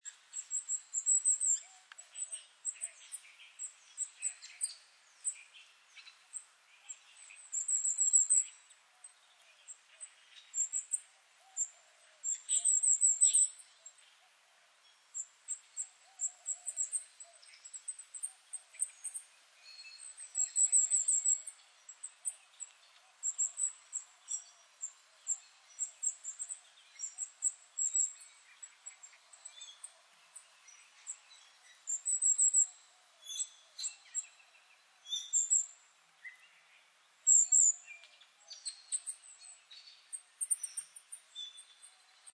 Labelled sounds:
Goldcrest (Regulus regulus)
- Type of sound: song
- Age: adult
- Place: Yingzhou Park (North Gate) (near Shanghai), Shang Hai Shi, China
- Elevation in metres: 0
- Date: 2016-03-22 06:00